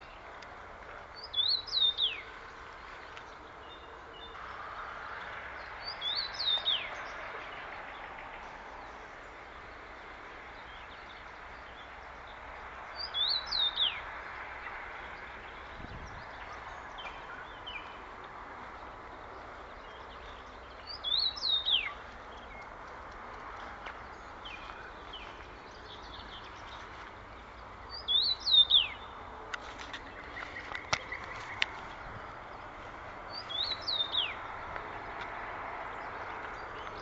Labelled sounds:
Common Rosefinch (Carpodacus erythrinus)
- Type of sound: song
- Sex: male
- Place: Novocheboksarsk, gorod Novocheboksarsk, Chuvashia, Russian Federation
- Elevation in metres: 60
- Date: 2013-05-17 08:00